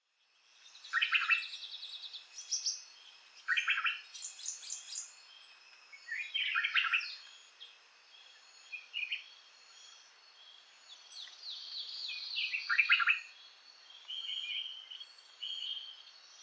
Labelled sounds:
Stripe-throated Bulbul (Pycnonotus finlaysoni)
- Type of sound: call, song
- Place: Nakai (Nam Theun 2 surge shaft road), Khammouane, Laos
- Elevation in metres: 550
- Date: 2021-07-13 05:50